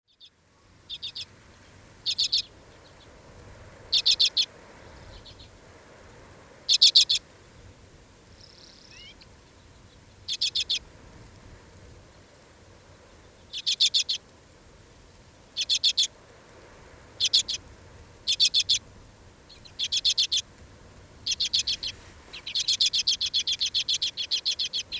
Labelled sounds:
Arctic Redpoll (Acanthis hornemanni)
- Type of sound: call, song
- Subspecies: exilipes
- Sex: male
- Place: Laguna Kayngypilgyn, Beringovsky, Chukotka Autonomous Okrug, Russian Federation
- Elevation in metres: 0
- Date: 2019-06-20 15:00
- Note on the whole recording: A very white and unstreaked male of the genuine exilipes type sitting showing off in the top of a low willow. Location is a small isolated group of approx. 50 low willows on the flat tundra. - Seems to be a kind of club, where a vast number of mainly exilipes but also clear streaked flammea individuals turn up to sing and hunt females. Both types join in and show the same problematic mix as seen in Finnmarken in northern Scandinavia, the two 'species', varying from southern grey to very arctic white. Many photos taken. Two DPA 4060 in Telinga parabola to MixPre-3. See notes on XC312665, same location. No overall filtering, but rush noise below 500 hz (ocean noise) has been gradually turned down in amplitude